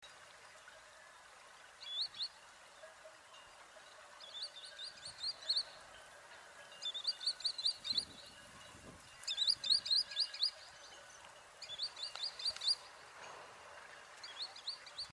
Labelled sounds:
Green Sandpiper (Tringa ochropus)
- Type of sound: flight call
- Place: Paul de Lagos, Lagos, Faro, Portugal
- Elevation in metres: 30
- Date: 2019-08-27 18:49